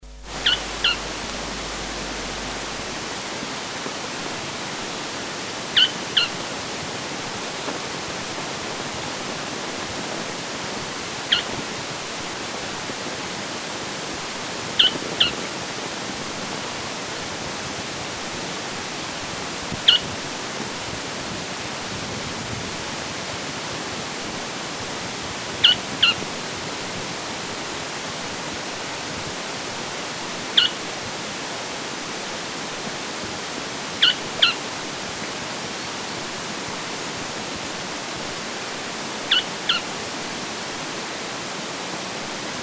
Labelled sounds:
Zimmer's Tapaculo (Scytalopus zimmeri)
- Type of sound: a
- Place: Agua Crespa;Leon; Dr Manuel Belgrano, Jujuy Argentina, Argentina
- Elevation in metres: 2971
- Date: 2012-04-07